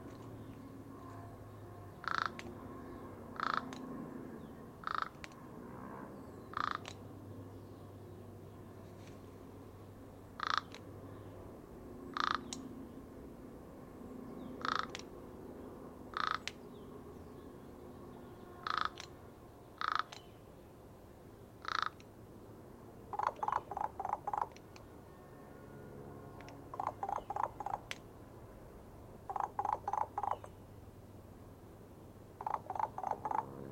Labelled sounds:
Northern Raven (Corvus corax)
- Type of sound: call